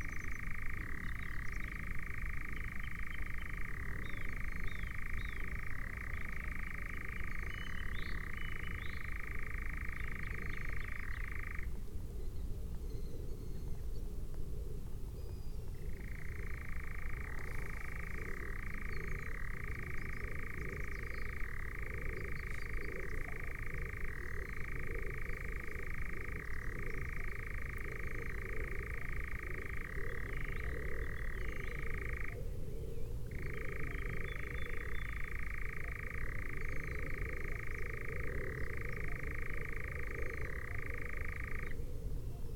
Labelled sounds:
European Nightjar (Caprimulgus europaeus)
- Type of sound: song